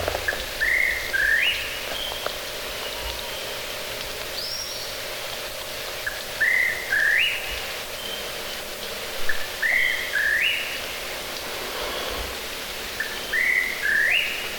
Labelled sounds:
Dusky Nightjar (Antrostomus saturatus)
- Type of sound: song
- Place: Bajo Gloria, Genesis II Natural Area, Costa Rica
- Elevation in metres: 2300
- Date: 1992-03-23 05:00
- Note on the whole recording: Introductory "tuk" note audible